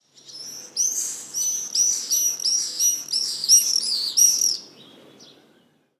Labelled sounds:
Pallid Swift (Apus pallidus)
- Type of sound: call
- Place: Cordes-sur-Ciel, Tarn, Occitanie, France
- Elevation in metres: 280
- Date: 2018-05-22 07:30